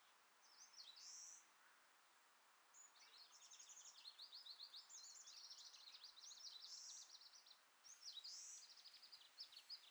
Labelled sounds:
Eastern Crowned Warbler (Phylloscopus coronatus)
- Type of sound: song
- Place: Beijing, Peking University Campus, China
- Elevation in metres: 50
- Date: 2021-05-01 10:12
- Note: Low-pass and high-pass filtered. Intervals shortened